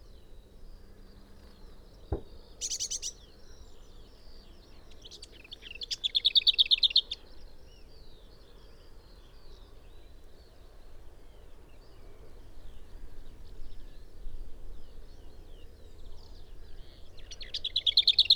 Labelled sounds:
Lesser Whitethroat (Curruca curruca)
- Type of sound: song